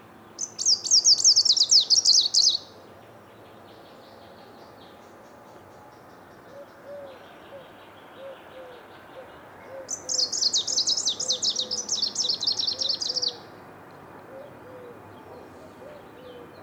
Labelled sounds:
Greenish Warbler (Phylloscopus trochiloides)
- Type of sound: song